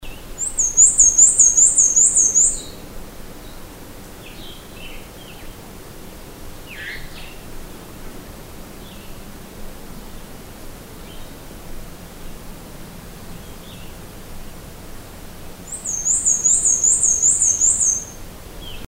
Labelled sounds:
Black-and-white Warbler (Mniotilta varia)
- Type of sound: song
- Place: Cherohala Skyway, Hooper Bald, Nantahala National Forest, North Carolina, United States
- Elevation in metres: 1640
- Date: 2011-05-29